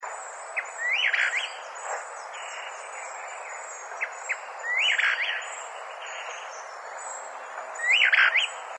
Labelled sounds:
Highland Elaenia (Elaenia obscura)
- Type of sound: call
- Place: Alarachi, Tarija, Bolivia
- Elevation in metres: 1300
- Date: 2004-02-09 8:37